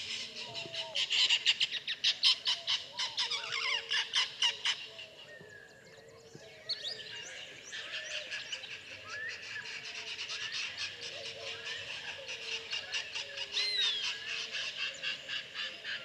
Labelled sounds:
White-fronted Amazon (Amazona albifrons)
- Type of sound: call